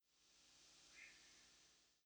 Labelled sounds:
Mallard (Anas platyrhynchos)
- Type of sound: nocturnal flight call
- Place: Hov, Uppsala, Uppsala län, Sweden
- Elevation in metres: 30
- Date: 2020-09-19 00:35
- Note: Fade in fade out, EQ, NR